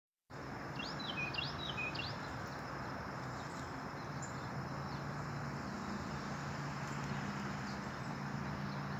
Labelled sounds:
Carolina Wren (Thryothorus ludovicianus)
- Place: Long Island (near West Babylon), Suffolk County, New York, United States
- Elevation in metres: 10
- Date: 2020-09-25 08:30